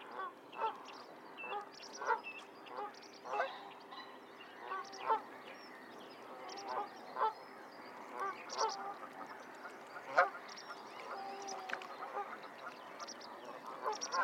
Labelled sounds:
Canada Goose (Branta canadensis)
- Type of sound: call